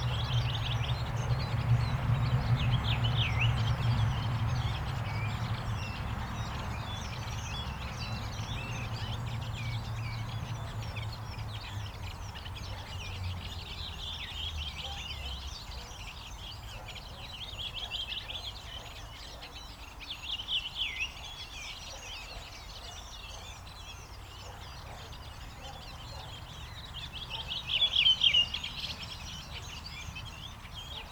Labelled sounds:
Redwing (Turdus iliacus)
- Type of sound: song